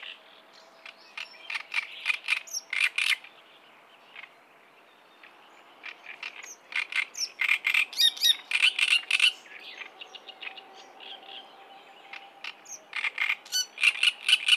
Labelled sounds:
Great Reed Warbler (Acrocephalus arundinaceus)
- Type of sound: song